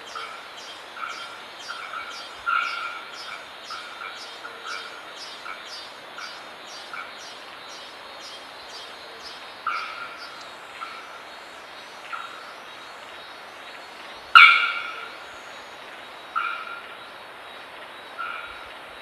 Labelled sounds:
Bearded Bellbird (Procnias averano)